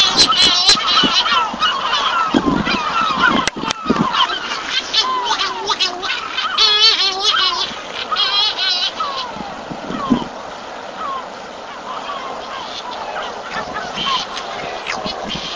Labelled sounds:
Cory's Shearwater (Calonectris borealis)
- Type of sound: song